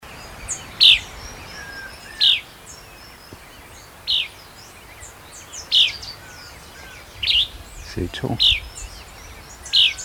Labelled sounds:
Pacific Elaenia (Myiopagis subplacens)
- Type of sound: dawn song
- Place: Azuay: upper Yunguilla Valley, Ecuador
- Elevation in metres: 1650
- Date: 2008-03-12 06:05